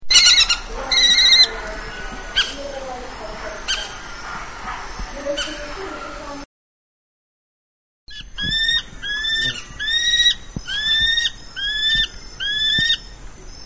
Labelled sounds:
Aplomado Falcon (Falco femoralis)
- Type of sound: begging call, call
- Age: adult
- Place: Flor d'Oro, Noel Kempff Mercado NP, Santa Cruz, Bolivia
- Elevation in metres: 200
- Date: 1994-03-04
- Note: A juvenile perched in a tree. It is fed by a parent. The parent utters the sharp 'Kek' calls